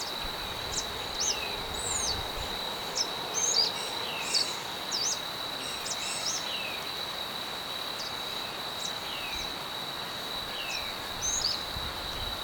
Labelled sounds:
White-naped Brushfinch (Atlapetes albinucha)
- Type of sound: dawn song